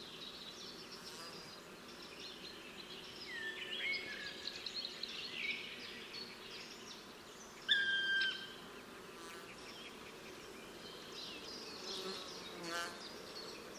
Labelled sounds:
Black Woodpecker (Dryocopus martius)